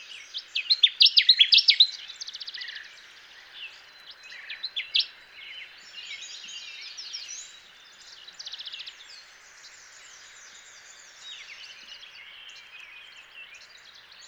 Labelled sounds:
Connecticut Warbler (Oporornis agilis)